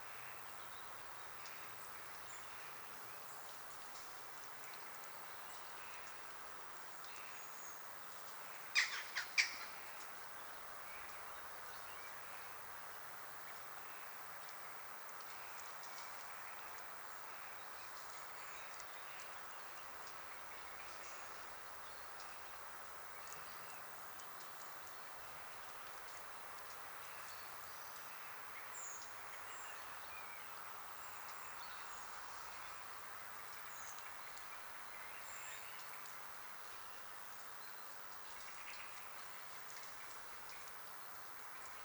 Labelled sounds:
Eurasian Magpie (Pica pica)
- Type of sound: call
- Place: Hov, Uppsala, Uppsala län, Sweden
- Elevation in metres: 30
- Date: 2019-10-10 09:30